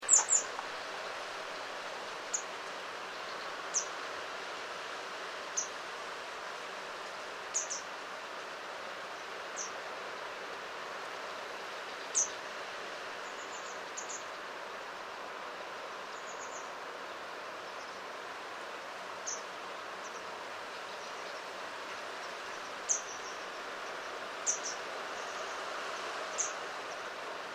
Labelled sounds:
Grey Wagtail (Motacilla cinerea)
- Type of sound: call
- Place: Esparreguera, riu Llobregat, Catalonia, Spain
- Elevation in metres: 70
- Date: 2016-09-18 09:41